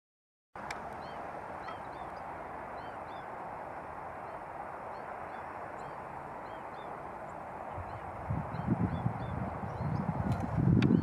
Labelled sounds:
American Goldfinch (Spinus tristis)
- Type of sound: call
- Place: Running Deer Natural Area, Fort Collins, Larimer Cty, Colorado, United States
- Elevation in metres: 1500
- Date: 2018-09-05 13:00
- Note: Dry shrubs/ grasslands with nearby cottonwood trees and ponds